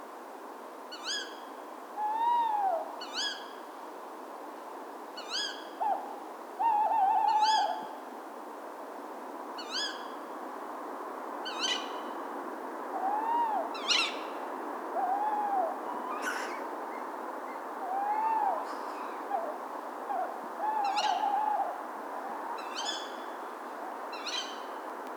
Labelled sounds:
Tawny Owl (Strix aluco)